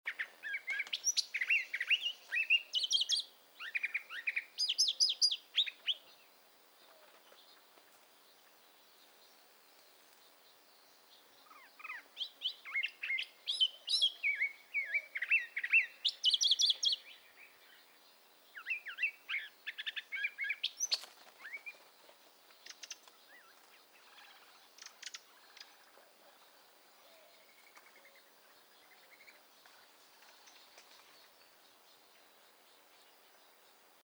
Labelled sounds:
Curve-billed Thrasher (Toxostoma curvirostre)
- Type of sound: song
- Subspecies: celsum
- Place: Portal, Arizona, United States
- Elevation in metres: 1400
- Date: 2009-07-16 12:59
- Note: After two songs, at 0:22 there are soft tick-rattles and very soft churrs of the pair interacting